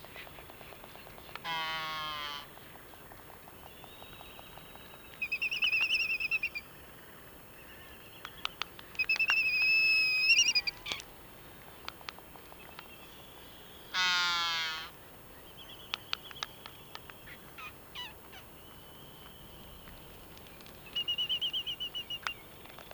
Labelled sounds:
Laysan Albatross (Phoebastria immutabilis)